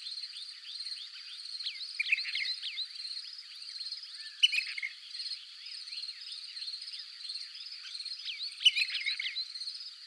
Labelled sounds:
Ash-throated Flycatcher (Myiarchus cinerascens)
- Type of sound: dawn song